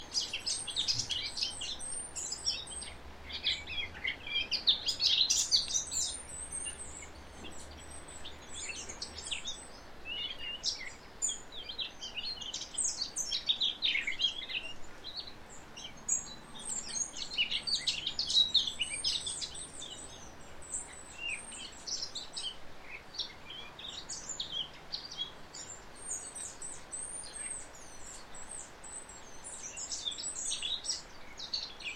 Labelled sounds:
Eurasian Blackcap (Sylvia atricapilla)
- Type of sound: subsong
- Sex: male
- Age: adult
- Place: Poitiers, Vienne, Nouvelle-Aquitaine, France
- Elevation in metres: 110
- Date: 2019-09-25 10:00
- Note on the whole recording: Hidden in a Thuja occidentalis. Extract from a long recording. Equalization/amplification